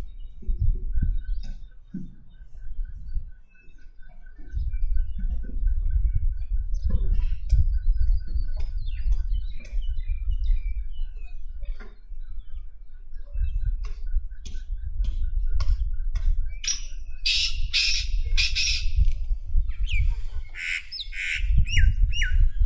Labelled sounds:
Black Francolin (Francolinus francolinus)
- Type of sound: call